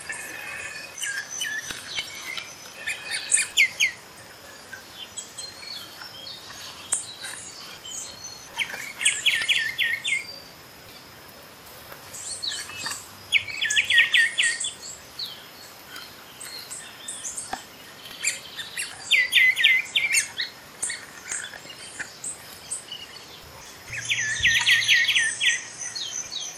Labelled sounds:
White-winged Becard (Pachyramphus polychopterus)
- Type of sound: song